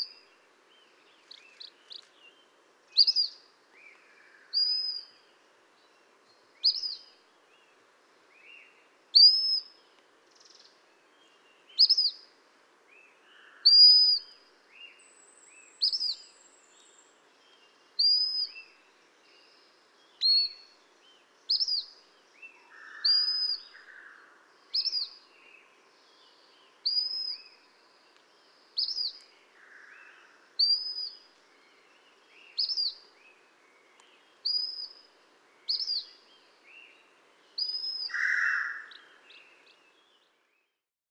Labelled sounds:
Patagonian Tyrant (Colorhamphus parvirostris)
- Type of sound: song